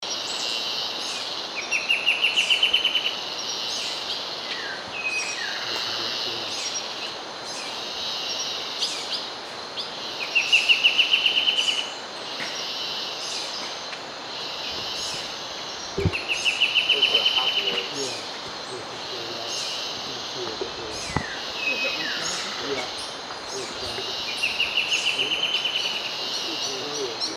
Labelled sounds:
Dusky Antbird (Cercomacroides tyrannina)
- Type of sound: song
- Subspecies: crepera
- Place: Arenal Observatory Lodge, Fortuna, Costa Rica
- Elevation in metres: 750
- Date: 2019-07-16 07:00